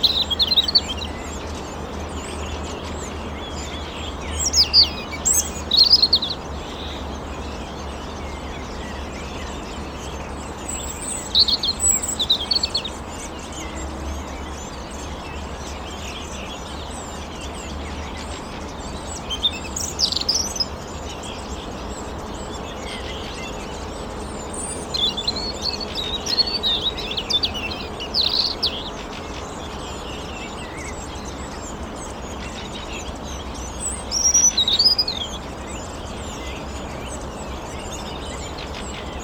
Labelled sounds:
European Robin (Erithacus rubecula)
- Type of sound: song